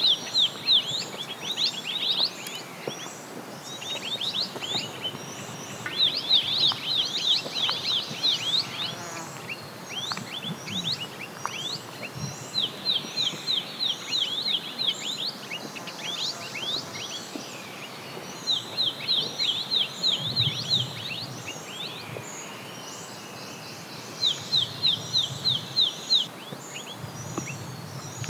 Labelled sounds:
Long-tailed Minivet (Pericrocotus ethologus)
- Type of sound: call